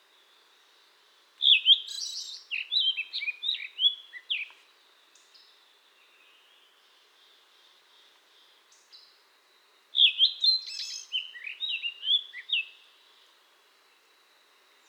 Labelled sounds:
Green-backed Flycatcher (Ficedula elisae)
- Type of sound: song
- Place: nr Xiaolongmen Nat Forest Park, Beijing, Beijing Shi, China
- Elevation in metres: 1100
- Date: 2010-06-11 09:30